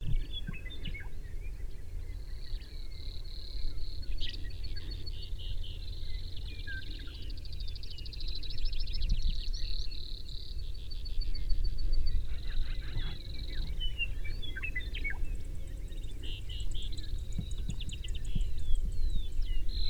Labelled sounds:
Brewer's Sparrow (Spizella breweri)
- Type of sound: song, some distant highway noise
- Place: Susie Creek, Adobe Hills, Elko County, Nevada, United States
- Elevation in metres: 1915
- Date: 2022-06-01 04:30